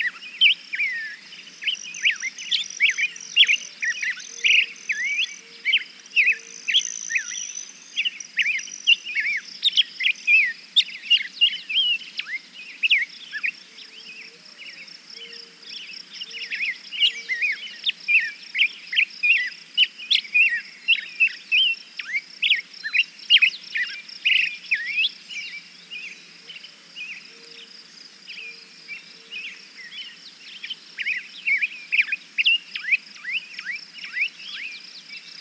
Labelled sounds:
Black-headed Grosbeak (Pheucticus melanocephalus)
- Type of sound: song